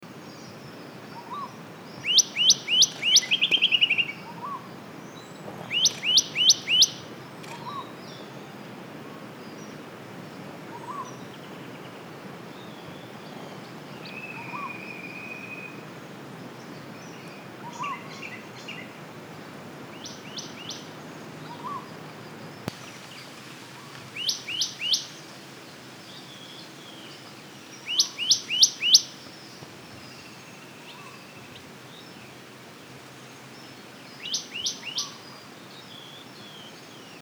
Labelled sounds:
Broad-billed Flycatcher (Myiagra ruficollis)
- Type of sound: song
- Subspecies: fulviventris
- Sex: male
- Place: Tanimbar - mangroves near Saumlaki town, Yamdena, Indonesia
- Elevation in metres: 10
- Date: 2012-08-21 07:00